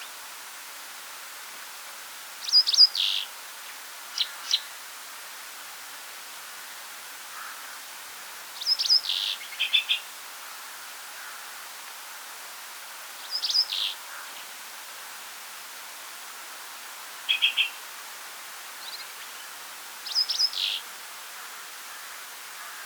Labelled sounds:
Brimstone Canary (Crithagra sulphurata)